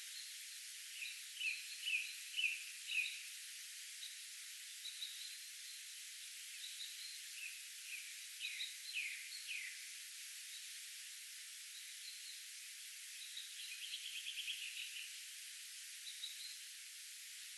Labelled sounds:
Song Thrush (Turdus philomelos)
- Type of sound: song